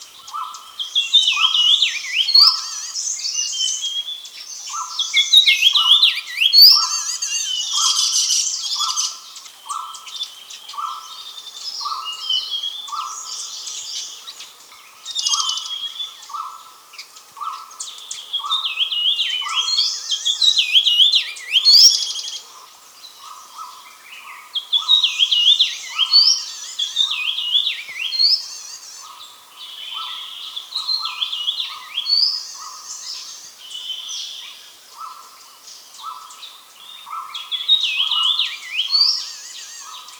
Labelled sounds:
Yunnan Fulvetta (Alcippe fratercula)
- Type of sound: call, song
- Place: Doi Inthanon National Park (near Tambon Tha Pha), Amphoe Mae Chaem, Chang Wat Chiang Mai, Thailand
- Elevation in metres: 1700
- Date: 1986-01-26 08:00